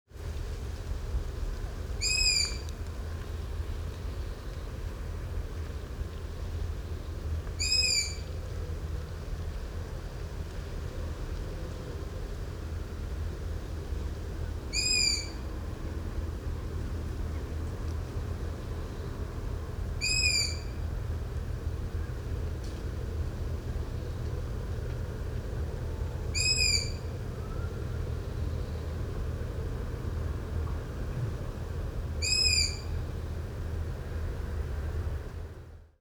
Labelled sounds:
Long-eared Owl (Asio otus)
- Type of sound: begging call, call
- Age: juvenile
- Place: Coolderry, Monaghan, County Monaghan, Ireland
- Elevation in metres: 30
- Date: 2022-07-04 20:00
- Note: - Juv Long-eared owl calling next to lake. - Three other LEO observed